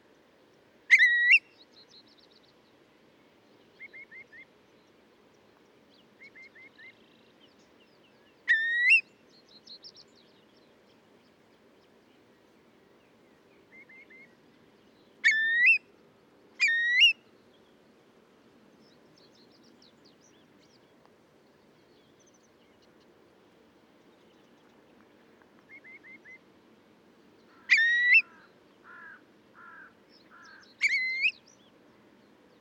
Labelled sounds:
Eurasian Curlew (Numenius arquata)
- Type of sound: call
- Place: Wageningen, Wageningen, Gelderland, Netherlands
- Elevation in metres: 10
- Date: 2017-06-10 07:30